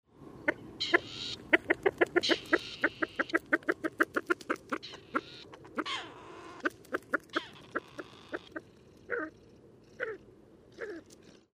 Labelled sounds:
Grey Partridge (Perdix perdix)
- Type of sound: call
- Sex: male
- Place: Powiat łowicki, województwo łódzkie, Poland
- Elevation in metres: 80
- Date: 2019-05-23 20:00
- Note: also sound of nails of running bird on the road